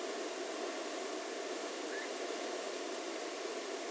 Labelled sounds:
Western Swamphen (Porphyrio porphyrio)
- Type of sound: flight call, nocturnal flight call
- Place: EIN Alta Garrotxa - Cingles de Gitarriu, Spain
- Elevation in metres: 950
- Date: 2020-08-13 23:56
- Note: Magnus Robb confirmed it is Purple Swamphen. Sounded too croaky for me to be a Grey Heron. Also shape was good for swamphen, a shape I have never seen in Grey Heron. High pass filtered applied